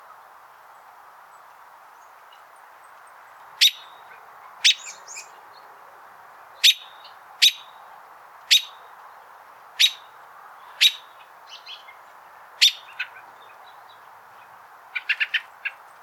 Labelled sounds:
American Robin (Turdus migratorius)
- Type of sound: call
- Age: adult
- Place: Swan Lake, Victoria, Vancouver Island, BC, Canada
- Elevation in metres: 10
- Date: 2021-12-03 15:00
- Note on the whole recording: Calls from single individual perched near top of bushes about 2 meters above ground